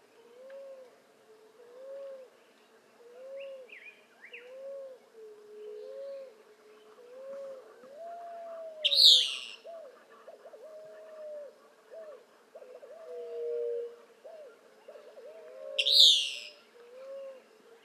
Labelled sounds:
Common Ground Dove (Columbina passerina)
- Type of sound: song